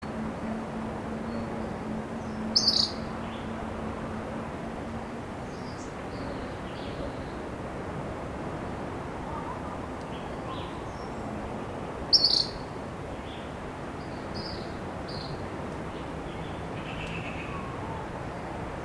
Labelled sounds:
Grey Kingbird (Tyrannus dominicensis)
- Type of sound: call
- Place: Puerto Plata, Dominican Republic
- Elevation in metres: 60
- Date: 2015-01-25 12:00